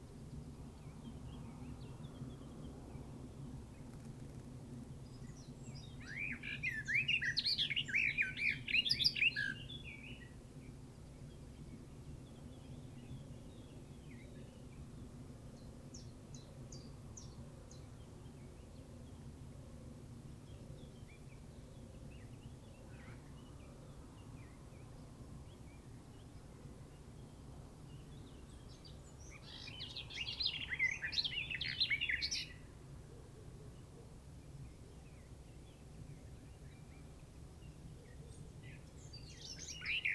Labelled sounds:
Garden Warbler (Sylvia borin)
- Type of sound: song